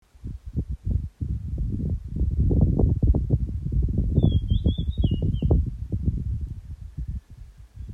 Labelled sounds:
Dusky Fulvetta (Schoeniparus brunneus)
- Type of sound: song
- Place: Shangrao Shi, Jiangxi Sheng, China
- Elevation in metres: 70
- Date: 2021-02-12 11:00